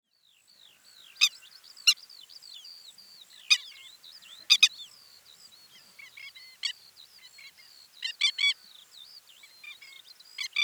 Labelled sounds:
Banded Lapwing (Vanellus tricolor)
- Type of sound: call
- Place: Waterhouse, Dorset Council, Tasmania, Australia
- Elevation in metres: 40
- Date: 2019-10-09 09:30